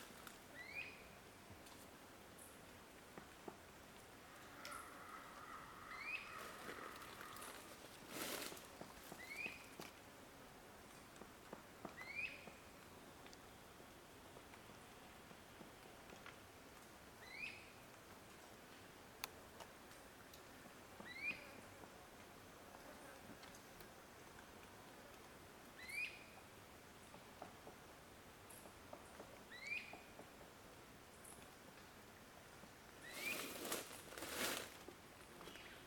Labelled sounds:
Great Crested Flycatcher (Myiarchus crinitus)
- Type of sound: call
- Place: Colosó, Sucre, Colombia
- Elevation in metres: 170
- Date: 2017-02-25 10:00